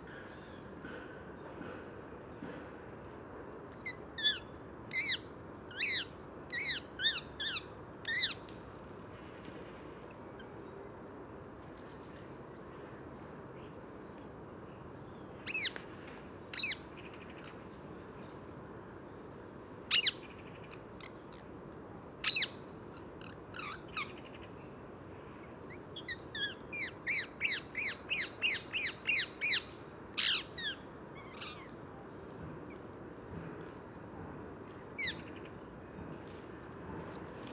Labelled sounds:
Rose-ringed Parakeet (Psittacula krameri)
- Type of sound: song